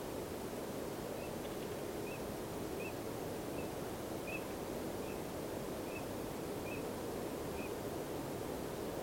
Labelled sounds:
Eurasian Teal (Anas crecca)
- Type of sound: call, flight call, nocturnal flight call
- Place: Filey, North Yorkshire, England, United Kingdom
- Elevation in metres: 50
- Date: 2024-03-13 00:44